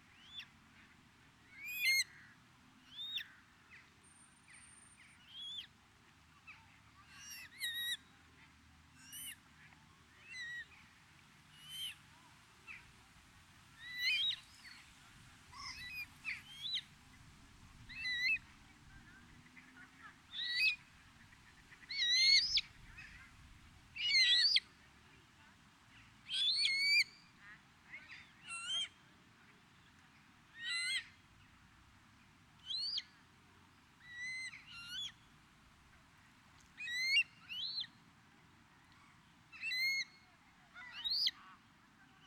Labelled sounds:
Eurasian Coot (Fulica atra)
- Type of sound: begging call